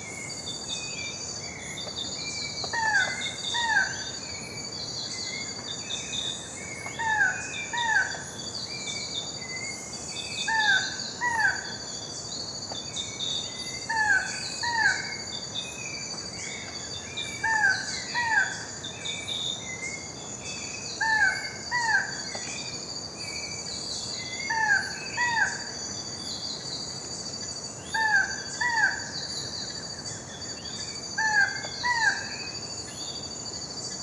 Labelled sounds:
Lined Forest Falcon (Micrastur gilvicollis)
- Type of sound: song